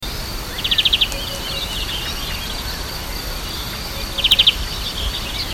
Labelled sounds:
European Greenfinch (Chloris chloris)
- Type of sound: song
- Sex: male
- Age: adult
- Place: Razëm, Malësi e Madhe, Qarku i Shkodrës, Albania
- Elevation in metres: 1000
- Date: 2023-06-09 07:00
- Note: Audio normalized. The bird was singing from the top of a European Beech tree, in a valley mainly population by juniper scrub